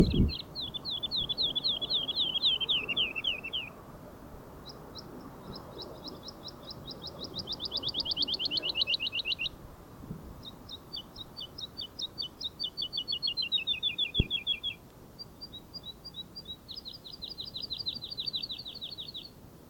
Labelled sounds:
Woodlark (Lullula arborea)
- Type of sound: song
- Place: Tessenderlo, Limburg, Vlaanderen, Belgium
- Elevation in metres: 30
- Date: 2017-03-12 11:30